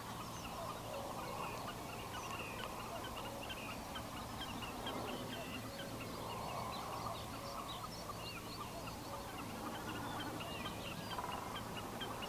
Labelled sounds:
Common Snipe (Gallinago gallinago)